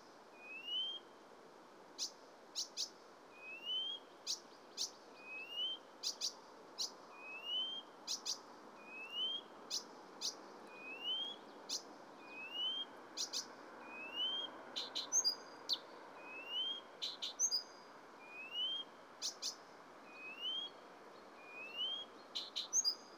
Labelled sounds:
Blyth's Reed Warbler (Acrocephalus dumetorum)
- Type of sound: song